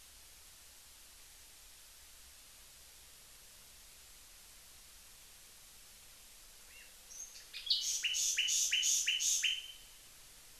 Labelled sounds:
Common Nightingale (Luscinia megarhynchos)
- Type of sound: song